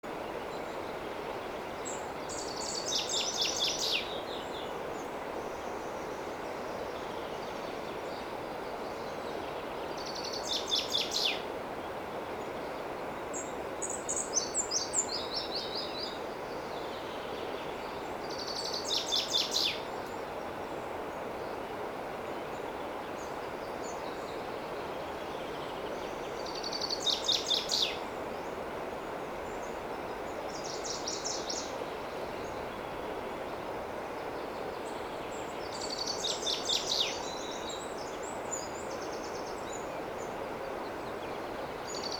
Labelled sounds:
Common Chaffinch (Fringilla coelebs)
- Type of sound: song
- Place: Sym, Astara, Azerbaijan
- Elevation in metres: 500
- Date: 2019-04-17 08:30